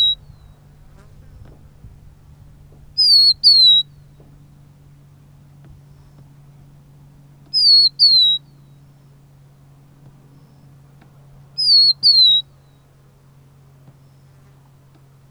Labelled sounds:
Rufous-naped Lark (Mirafra africana)
- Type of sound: call